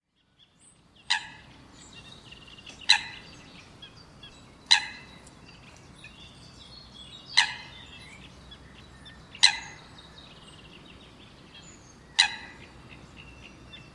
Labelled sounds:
Eurasian Coot (Fulica atra)
- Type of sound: alarm call
- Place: NSG Lipbachsenke Hegerweiher (near Immenstaad am Bodensee), Bodenseekreis FN, Baden-Württemberg, Germany
- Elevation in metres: 400
- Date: 2015-05-31 10:00